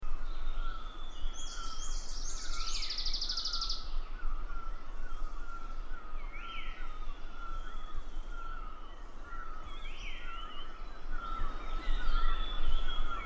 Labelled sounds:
Sikkim Treecreeper (Certhia discolor)
- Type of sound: song
- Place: Eaglenest Wildlife Sanctuary, Arunachal Pradesh, India
- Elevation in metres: 2150
- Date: 2011-04-17 14:30